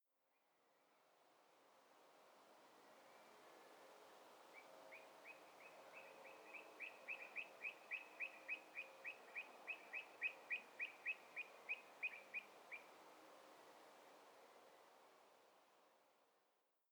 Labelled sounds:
Pied Avocet (Recurvirostra avosetta)
- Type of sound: flight call
- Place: Arnhem, Arnhem, Gelderland, Netherlands
- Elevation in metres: 10
- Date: 2017-03-31 05:15